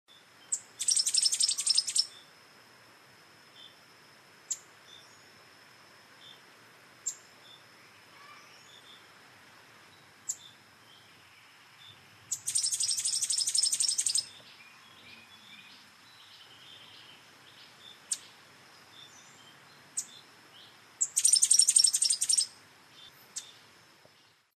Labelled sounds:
Stripe-headed Sparrow (Peucaea ruficauda)
- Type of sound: song
- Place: El Crucero (Managua), Nicaragua
- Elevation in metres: 500